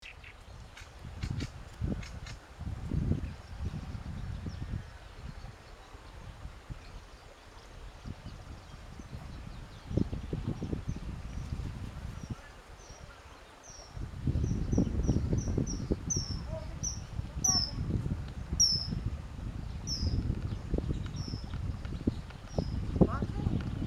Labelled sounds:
Common Kingfisher (Alcedo atthis)
- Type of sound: flight call
- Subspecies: ispida
- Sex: male
- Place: Toky, Pidvolochys'kyi district, Ternopil's'ka oblast, Ukraine
- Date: 2016-05-29 13:48